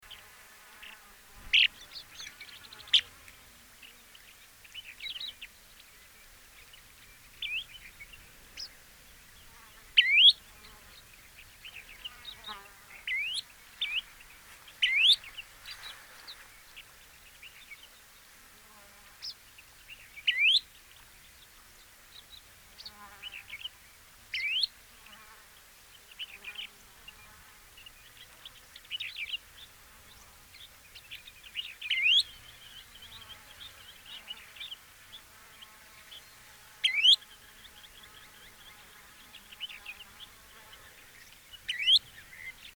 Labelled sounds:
Kittlitz's Plover (Charadrius pecuarius)
- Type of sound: call
- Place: Chikuni, Bangweulu, Zambia
- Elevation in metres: 1200
- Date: 2022-09-19 10:00
- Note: grom ground; both triller and upslured whistle call types